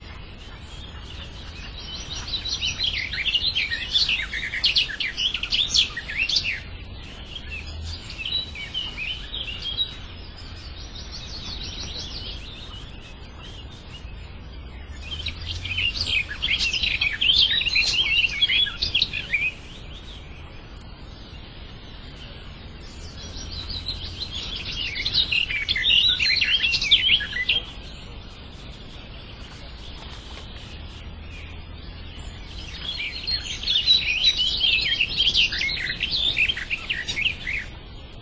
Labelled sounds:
Garden Warbler (Sylvia borin)
- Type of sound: song
- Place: Orava water reservoir, Trstená, Tvrdošín District, Žilina Region, Slovakia
- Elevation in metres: 600
- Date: 2021-06-26 20:44